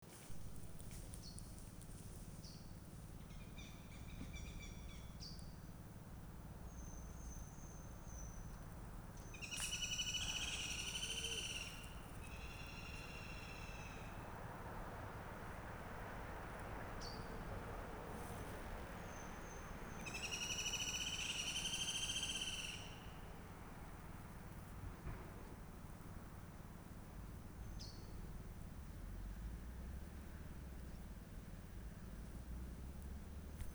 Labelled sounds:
Rufous Woodpecker (Micropternus brachyurus)
- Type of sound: song
- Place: Fuzhou, Fujian, China
- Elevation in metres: 70
- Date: 2023-01-18 17:36